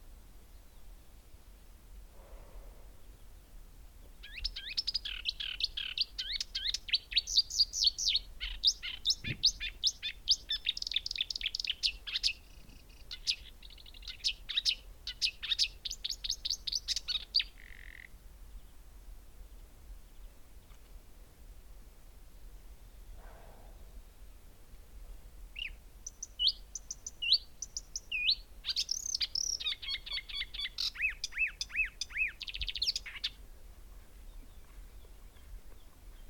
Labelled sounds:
Marsh Warbler (Acrocephalus palustris)
- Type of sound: song